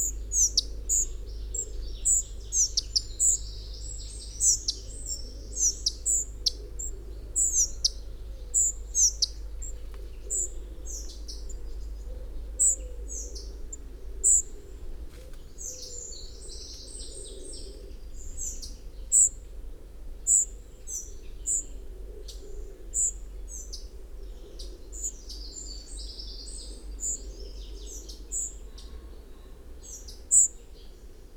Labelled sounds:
Spotted Flycatcher (Muscicapa striata)
- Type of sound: call